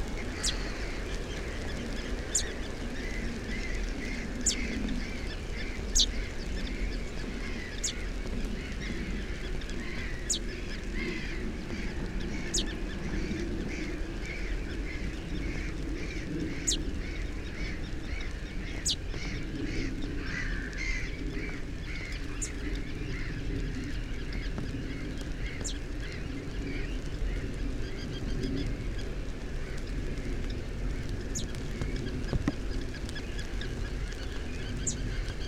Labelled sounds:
Common Chaffinch (Fringilla coelebs)